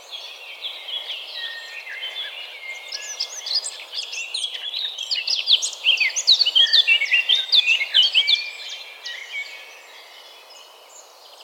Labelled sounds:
Eurasian Blackcap (Sylvia atricapilla)
- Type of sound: song